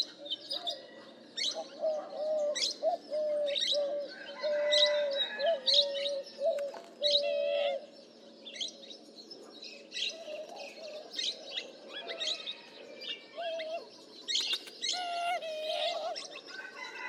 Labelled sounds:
White-winged Dove (Zenaida asiatica)